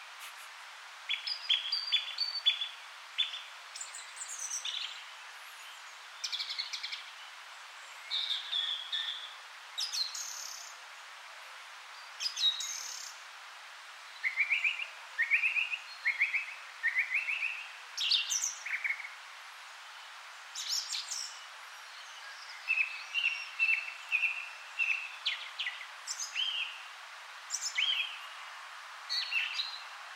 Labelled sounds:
Song Thrush (Turdus philomelos)
- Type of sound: song